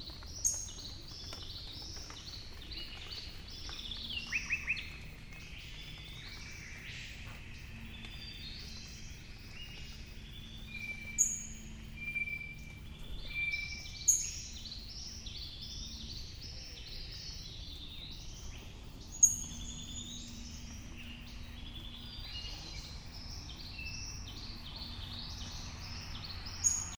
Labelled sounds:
Spotted Catbird (Ailuroedus maculosus)
- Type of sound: call